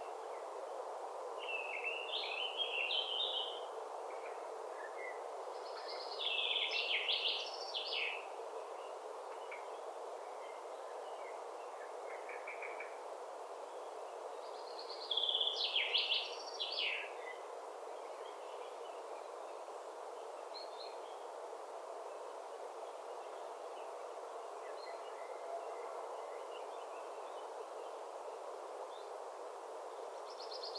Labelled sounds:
Common Chaffinch (Fringilla coelebs)
- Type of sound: song